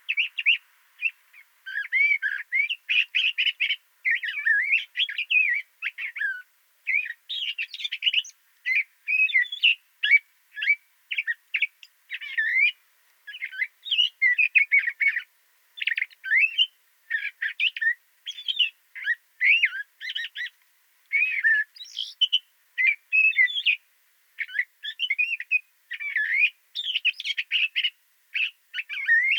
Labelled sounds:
LeConte's Thrasher (Toxostoma lecontei)
- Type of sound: song